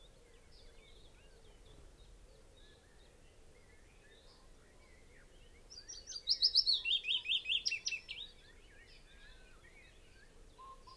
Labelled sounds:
Willow Warbler (Phylloscopus trochilus)
- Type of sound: song